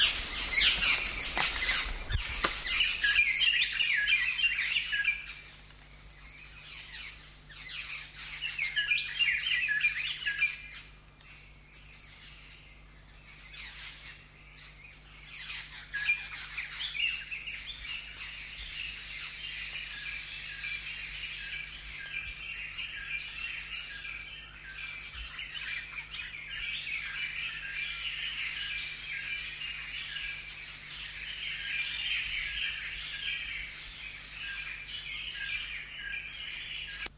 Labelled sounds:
Sri Lanka Drongo (Dicrurus lophorinus)
- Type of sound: song
- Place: Sinharaja, Sri Lanka
- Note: Previously published on AVoCet as AV5068. Certainty: 100%. ID determined by: not specifically indicated; recordist normally sees birds recorded and indicates if any question. GPS: Estimate from Google Earth. Recorded 2-5 May 1997